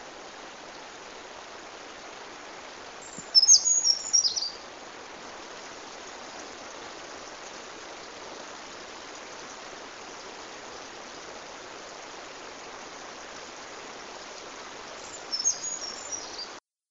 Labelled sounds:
Brown Creeper (Certhia americana)
- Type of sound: song